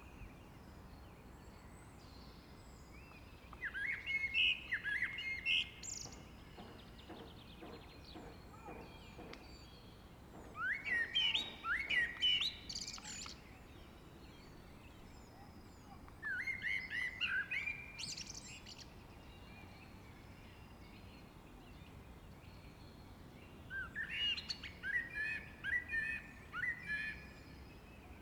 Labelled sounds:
Common Blackbird (Turdus merula)
- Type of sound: song